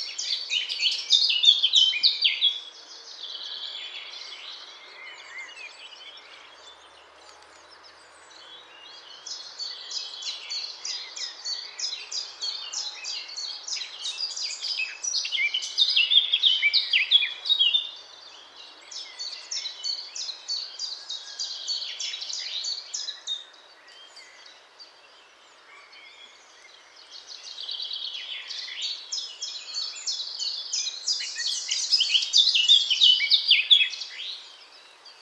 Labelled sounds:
Eurasian Blackcap (Sylvia atricapilla)
- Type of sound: song